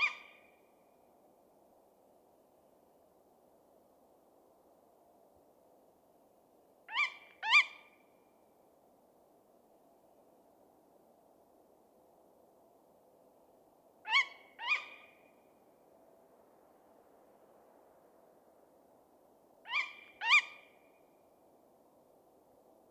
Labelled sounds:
Tawny Owl (Strix aluco)
- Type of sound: call